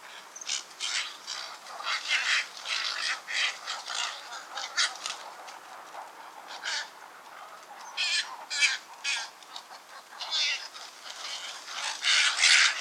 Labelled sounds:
Western Cattle Egret (Bubulcus ibis)
- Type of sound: call